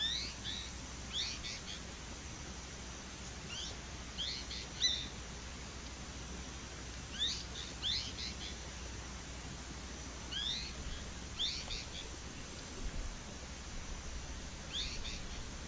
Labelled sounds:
Lesser Kiskadee (Philohydor lictor)
- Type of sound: call, song
- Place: Senador Guiomard, Fazenda Experimental Catuaba - Universidade Federal do Acre, Brazil
- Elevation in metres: 200
- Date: 2012-05-01 08:30